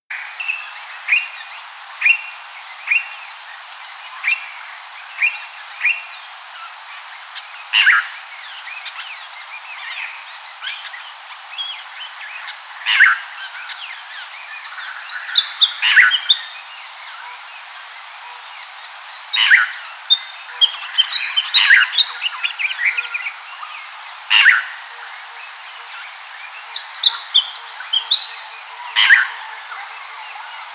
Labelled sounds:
Fork-tailed Drongo (Dicrurus adsimilis)
- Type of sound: call
- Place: Massingini NaturalForestReserve_Magharibi, Mjini Magharibi Region_Zanzibar, Tanzania
- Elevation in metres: 110
- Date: 2021-01-26 07:34
- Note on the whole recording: Calls possible during a breeding dsiaply. Tail flickering and more